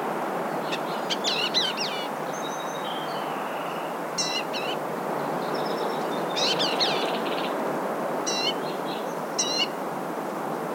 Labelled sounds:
Blue-grey Gnatcatcher (Polioptila caerulea)